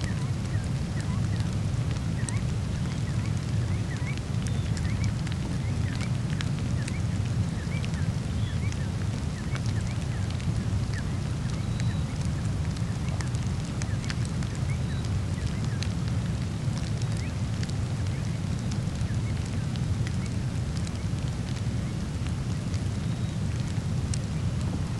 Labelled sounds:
Red Knot (Calidris canutus)
- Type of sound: nocturnal flight call